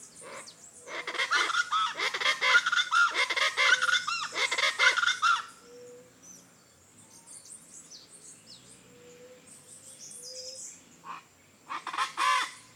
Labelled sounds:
Rufous-vented Chachalaca (Ortalis ruficauda)
- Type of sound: call